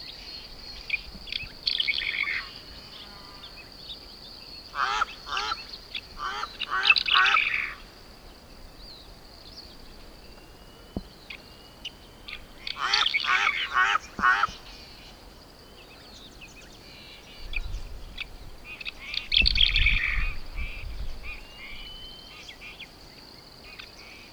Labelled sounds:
Greater Striped Swallow (Cecropis cucullata)
- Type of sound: call
- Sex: male
- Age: adult
- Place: Kolksfontein farm area, Philippolis rd, Philippolis, Free State, South Africa
- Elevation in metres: 1500
- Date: 2021-12-20 10:00